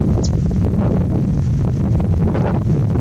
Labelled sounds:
American Yellow Warbler (Setophaga aestiva)
- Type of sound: call
- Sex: male
- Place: Argyll and Bute Council, Scotland, United Kingdom
- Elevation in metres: 10
- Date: 2023-10-03 12:00